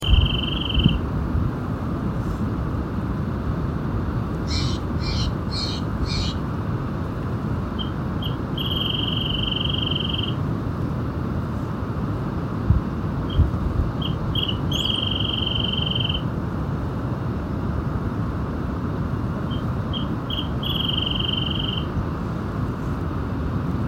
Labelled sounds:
Wrentit (Chamaea fasciata)
- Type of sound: song
- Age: adult
- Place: Newport, Lincoln County, Oregon, United States
- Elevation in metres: 20
- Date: 2022-06-10 15:00